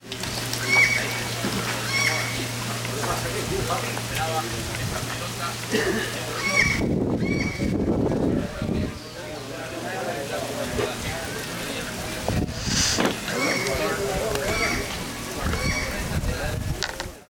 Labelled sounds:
Cuban Crow (Corvus nasicus)
- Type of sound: call
- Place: Villa María la Gorda, Pinar del Río, Cuba
- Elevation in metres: 10
- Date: 2013-02-09 15:30